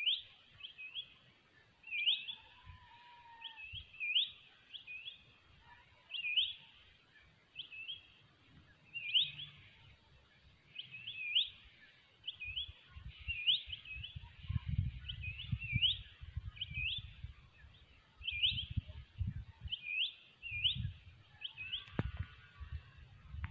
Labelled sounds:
White-browed Scrub Robin (Cercotrichas leucophrys)
- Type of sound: song